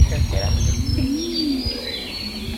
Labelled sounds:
Arafura Fantail (Rhipidura dryas)
- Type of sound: song
- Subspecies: elegantula
- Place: Wulur, Damar Island, Southwest Maluku, Indonesia
- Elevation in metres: 300
- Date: 2001-08-18 09:00